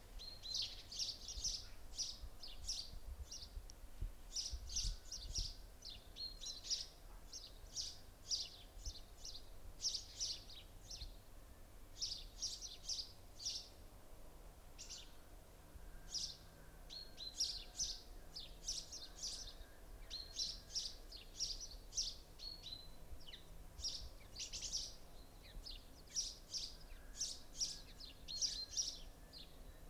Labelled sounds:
House Sparrow (Passer domesticus)